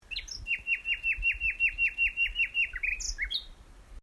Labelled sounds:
Common Nightingale (Luscinia megarhynchos)
- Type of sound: song
- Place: Saint-Michel-en-Brenne, Indre, Centre-Val de Loire, France
- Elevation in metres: 90
- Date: 2017-04-18 15:00
- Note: Singing from tree/bush foliage in lakeland area, did not show